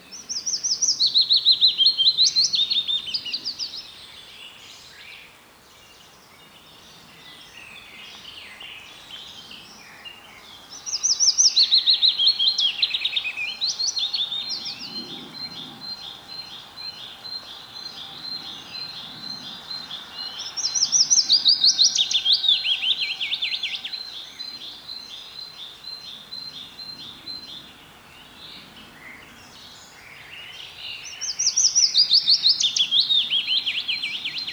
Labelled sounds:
Willow Warbler (Phylloscopus trochilus)
- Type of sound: song